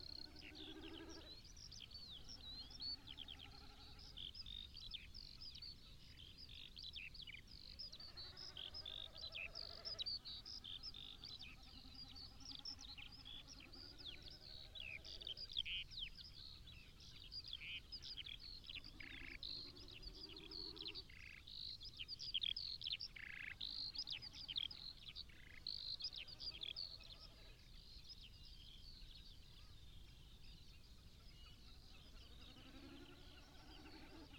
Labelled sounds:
Common Snipe (Gallinago gallinago)